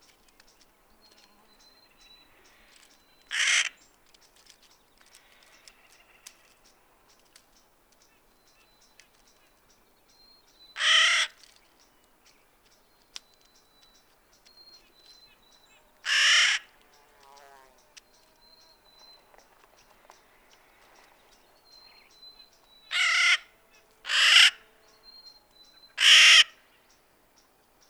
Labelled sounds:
Clark's Nutcracker (Nucifraga columbiana)
- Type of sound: call